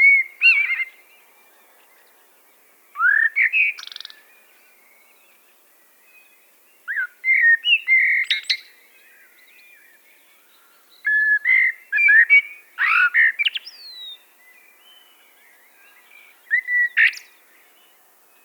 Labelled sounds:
Common Blackbird (Turdus merula)